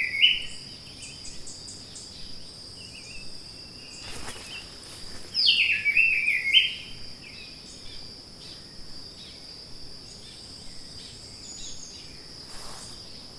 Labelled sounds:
White-breasted Wood Wren (Henicorhina leucosticta)
- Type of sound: song